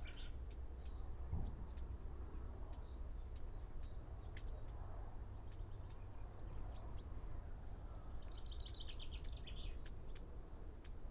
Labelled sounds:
Long-tailed Tit (Aegithalos caudatus)
- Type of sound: call